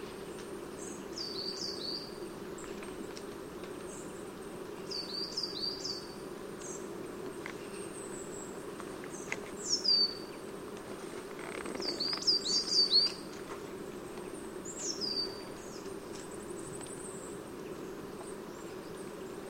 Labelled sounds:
Coal Tit (Periparus ater)